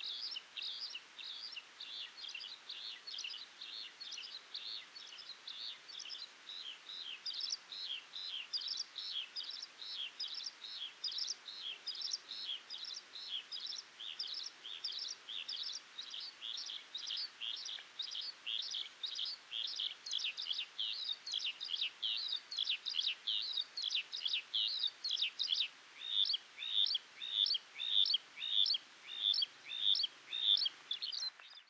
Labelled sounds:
Oriental Skylark (Alauda gulgula)
- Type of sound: song